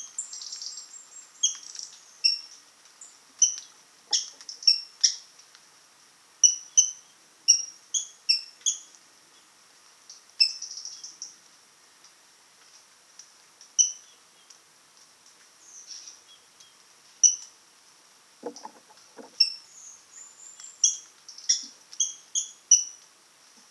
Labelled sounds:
Water Rail (Rallus aquaticus)